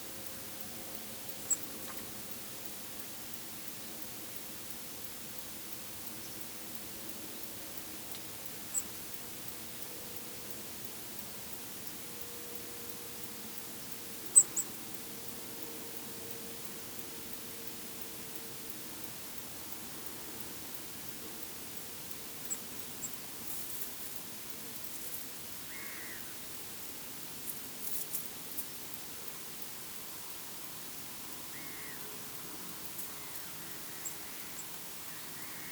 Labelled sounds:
Eurasian Blue Tit (Cyanistes caeruleus)
- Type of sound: flight call